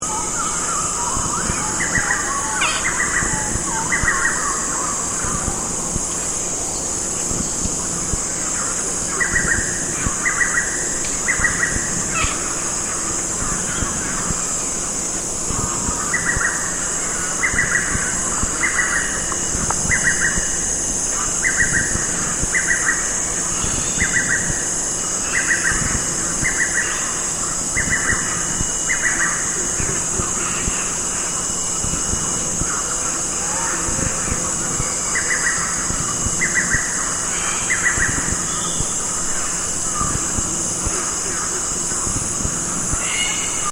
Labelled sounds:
White-crowned Cuckoo (Cacomantis leucolophus)
- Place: Mile 38, Freeport, Mimika, Papua, Indonesia
- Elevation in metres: 200
- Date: 2000-08-06 15:00